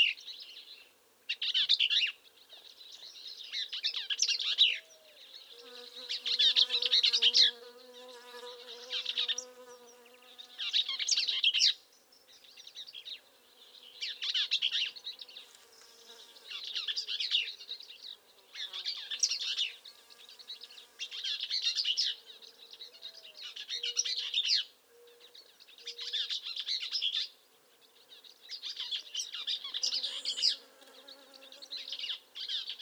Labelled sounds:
Bell's Vireo (Vireo bellii)
- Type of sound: song